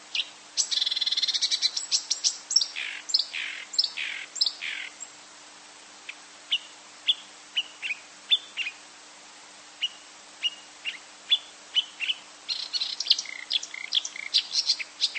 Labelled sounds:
Marsh Warbler (Acrocephalus palustris)
- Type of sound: song